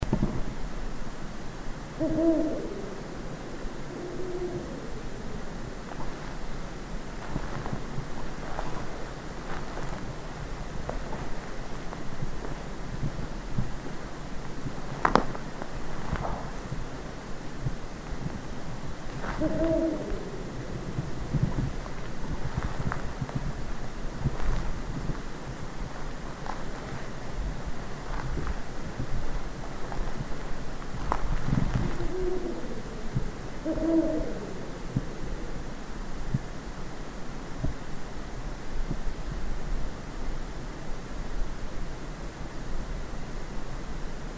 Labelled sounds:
Lesser Horned Owl (Bubo magellanicus)
- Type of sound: song
- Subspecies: magellanicus
- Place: Alrededores de Puerto Deseado, Santa Cruz, Argentina
- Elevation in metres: 14
- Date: 2010-12-04 20:30
- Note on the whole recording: After playback 45' before